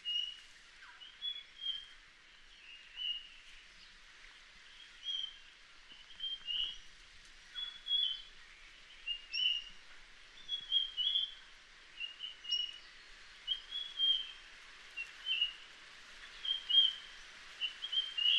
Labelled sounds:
White-starred Robin (Pogonocichla stellata)
- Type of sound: song